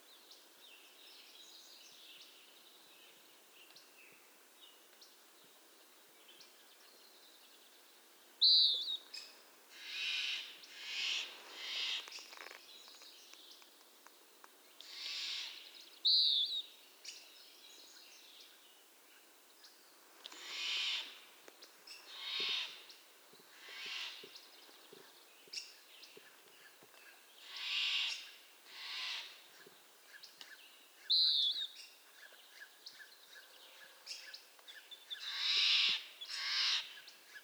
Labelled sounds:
Steller's Jay (Cyanocitta stelleri)
- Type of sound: call
- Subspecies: macrolopha
- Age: adult
- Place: Rucker Canyon, Chiricahua Mountains, United States
- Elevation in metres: 1800
- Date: 2020-05-05 05:41
- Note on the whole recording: unusual (some hawk-like?) and then regular calls from a flock of four sweeping across a distant hillside; C. s. diademata of Phillips et al